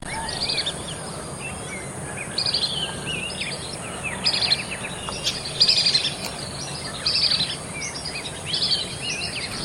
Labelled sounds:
Wandering Whistling Duck (Dendrocygna arcuata)
- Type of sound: call
- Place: Tempasuk paddyfields, Kota Belud, Sabah, Borneo, Malaysia
- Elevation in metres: 10
- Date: 2013-08-13 10:00